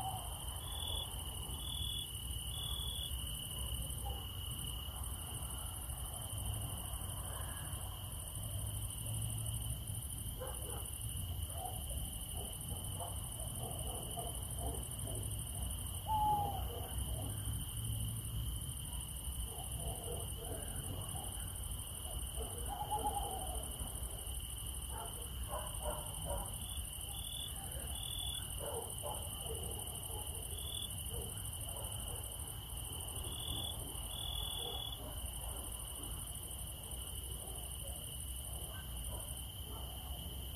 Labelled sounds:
Tawny Owl (Strix aluco)
- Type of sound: song